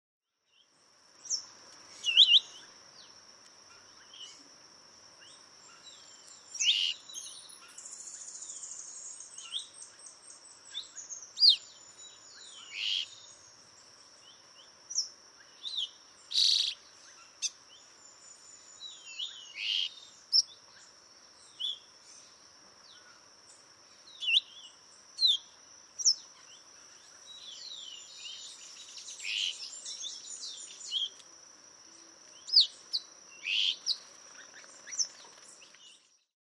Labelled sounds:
Thick-billed Euphonia (Euphonia laniirostris)
- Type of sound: call
- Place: El Encanto Lodge, Palestina, Huila, Colombia
- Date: 2021-11-15 16:00